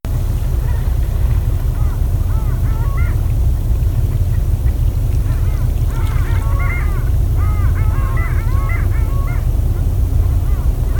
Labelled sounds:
Long-tailed Duck (Clangula hyemalis)
- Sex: male
- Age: adult
- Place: Highland Council, Scotland, United Kingdom
- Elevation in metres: 0
- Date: 2019-01-19 10:00